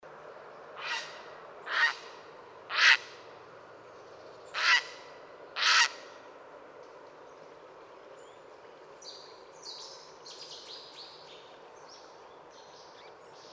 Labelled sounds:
Grey Heron (Ardea cinerea)
- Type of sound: alarm call, flight call
- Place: Esparreguera, riu Llobregat, Catalonia, Spain
- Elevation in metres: 70
- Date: 2017-10-12 09:00
- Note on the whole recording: In flight alarmed by my presence